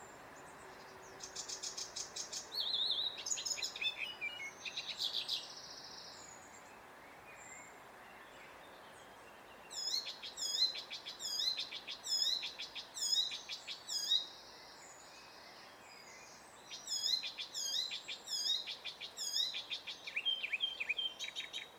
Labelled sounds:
Icterine Warbler (Hippolais icterina)
- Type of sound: song